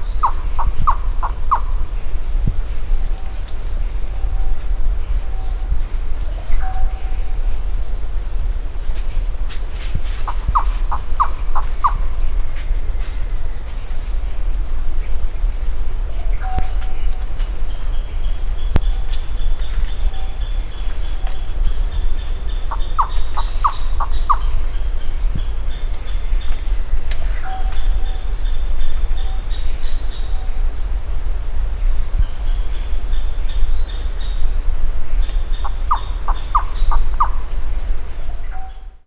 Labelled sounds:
Manu Antbird (Cercomacra manu)
- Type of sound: song